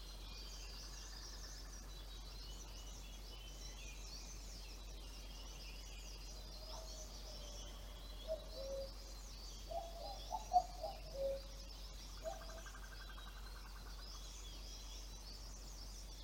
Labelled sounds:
Common Cuckoo (Cuculus canorus)